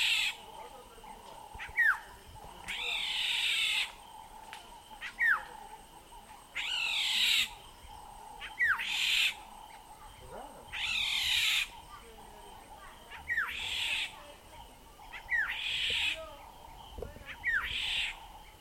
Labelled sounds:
Black-headed Oriole (Oriolus larvatus)